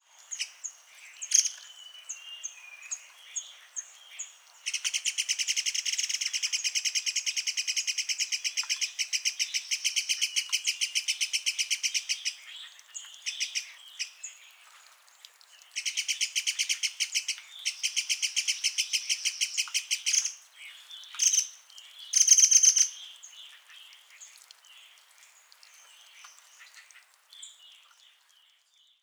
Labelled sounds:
Black-headed Sibia (Heterophasia desgodinsi)
- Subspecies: desgodinsi
- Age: adult
- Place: Baihualing, Gaoligong Shan, Yunnan, China
- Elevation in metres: 1700
- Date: 2017-12-24 09:30